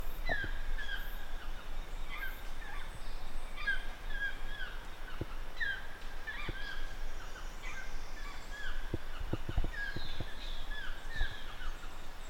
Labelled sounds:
Yellow-throated Toucan (Ramphastos ambiguus)
- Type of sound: call
- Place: Wild Sumaco Lodge, Cantón Archidona, Napo, Ecuador
- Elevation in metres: 1500
- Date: 2022-07-18 10:30